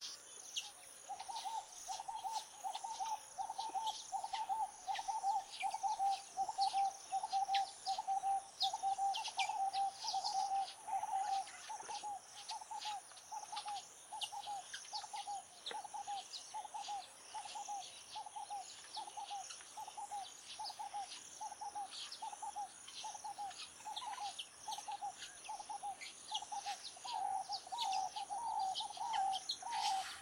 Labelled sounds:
Vinaceous Dove (Streptopelia vinacea)
- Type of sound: song
- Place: Plaine du Sô, Abomey-Calavi, Benin
- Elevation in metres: 0
- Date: 2015-10-31 09:30
- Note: Background calls are probably Slender-billed Weaver's; Village Weaver also present